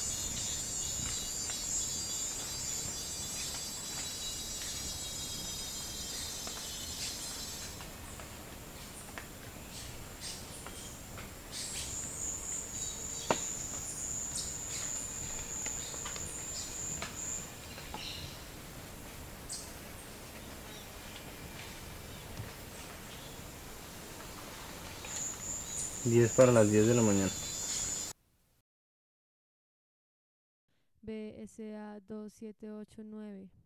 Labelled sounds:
Red-legged Honeycreeper (Cyanerpes cyaneus)